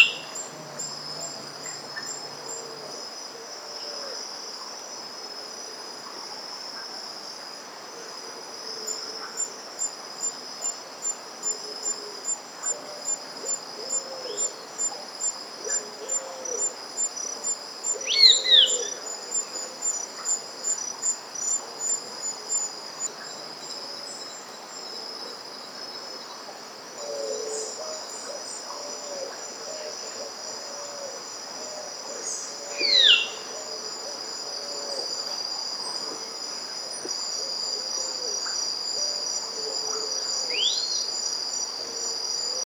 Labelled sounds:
Band-tailed Manakin (Pipra fasciicauda)
- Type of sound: call